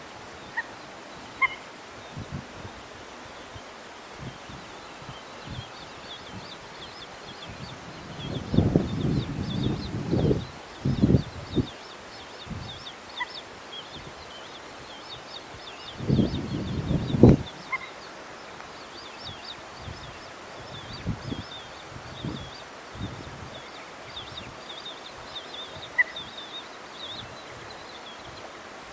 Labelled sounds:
Great Grebe (Podiceps major)
- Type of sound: call
- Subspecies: major
- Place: San Bartolo, Lima Province, Peru
- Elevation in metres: 80
- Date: 2014-05-10 11:00
- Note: Two adults with three chicks on a small reed lined pond